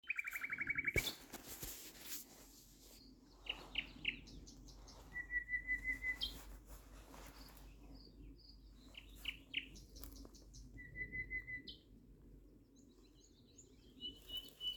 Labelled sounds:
Thrush Nightingale (Luscinia luscinia)
- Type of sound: aberrant, song
- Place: Staverö, Kinda, Östergötland County, Sweden
- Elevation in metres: 90
- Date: 2022-05-27 10:30
- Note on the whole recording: Song resembles common nightingale in parts, but pictures confirm identification as thrush nightingale